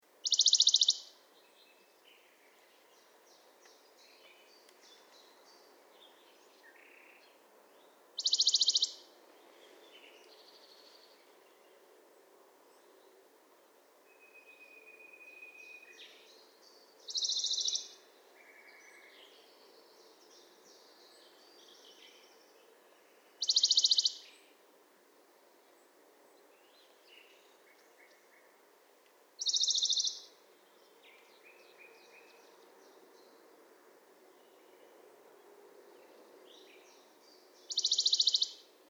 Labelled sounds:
Western Bonelli's Warbler (Phylloscopus bonelli)
- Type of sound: song
- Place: Port del Bruc, Anoia, Catalonia, Spain
- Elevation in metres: 600
- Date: 2011-04-15 08:20